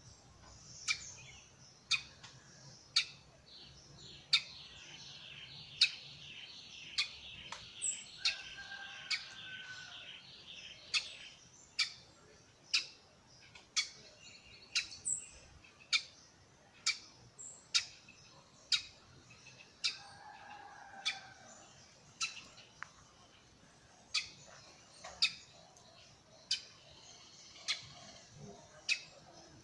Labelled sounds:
Black-striped Sparrow (Arremonops conirostris)
- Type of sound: call